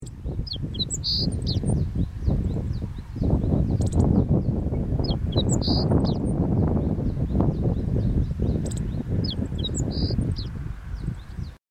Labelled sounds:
Meadow Bunting (Emberiza cioides)
- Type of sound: song
- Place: Jinshitan, Dalian, Liaoning, China
- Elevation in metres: 10
- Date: 2012-05-12